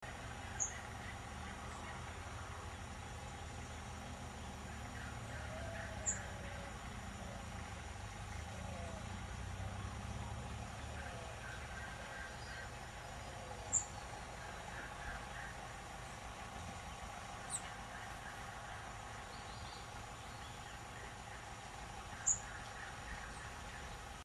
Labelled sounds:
Green-winged Saltator (Saltator similis)
- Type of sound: call
- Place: Cerro Pan de Azúcar, Maldonado, Uruguay
- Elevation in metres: 00
- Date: 2008-06-01 15:30